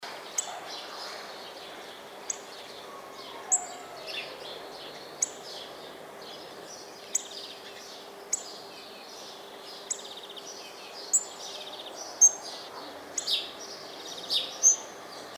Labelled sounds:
Hawfinch (Coccothraustes coccothraustes)
- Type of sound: call
- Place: Ponte de Sor, Ponte de Sor, Portalegre, Portugal
- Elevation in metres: 110
- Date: 2013-04-12 17:30